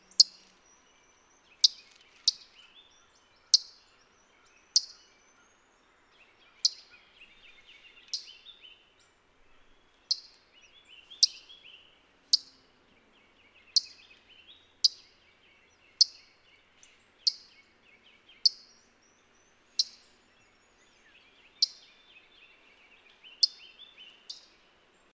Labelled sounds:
Louisiana Waterthrush (Parkesia motacilla)